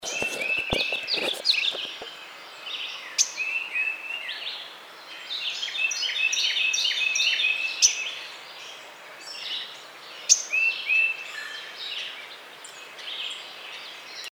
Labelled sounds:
Mourning Warbler (Geothlypis philadelphia)
- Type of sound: call, song
- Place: W Lancaster, Lancaster Co., Pennsylvania, United States
- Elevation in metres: 90
- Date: 2014-05-22 10:00
- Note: Natural song and call from a bird within 1m of ground in dense multiflora rose understory of disturbed deciduous woodland surrounded by suburbs